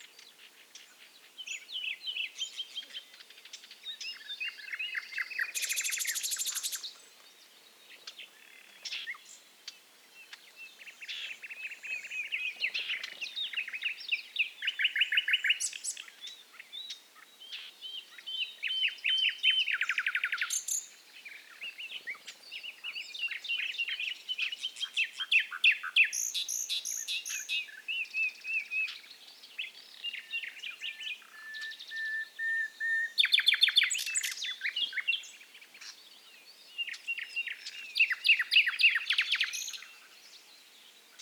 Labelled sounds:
Common Nightingale (Luscinia megarhynchos)
- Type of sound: song